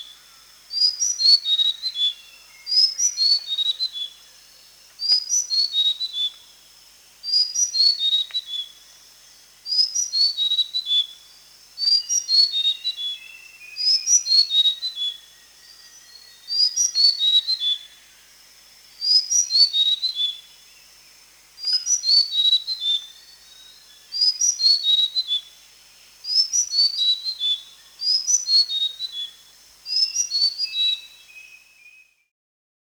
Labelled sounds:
Grey-chested Jungle Flycatcher (Cyornis umbratilis)
- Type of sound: song